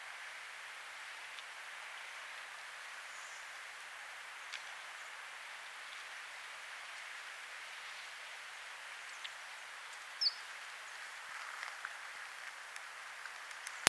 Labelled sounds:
Rufous-webbed Bush Tyrant (Cnemarchus rufipennis)
- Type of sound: call